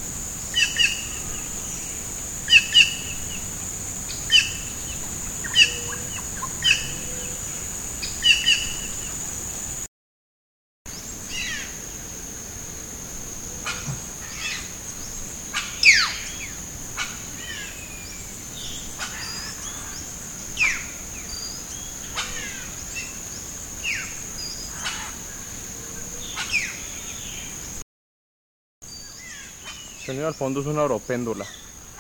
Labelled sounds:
Black-chested Jay (Cyanocorax affinis)